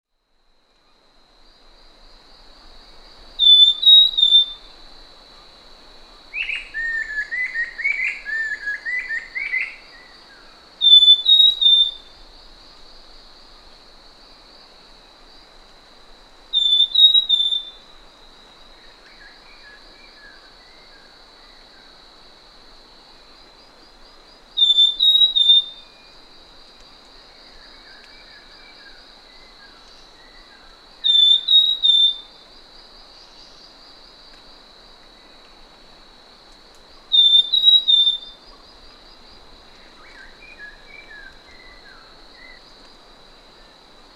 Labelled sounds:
Spot-necked Babbler (Stachyris strialata)
- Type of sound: song
- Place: Vietnam Tam Dao, Vietnam
- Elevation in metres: 800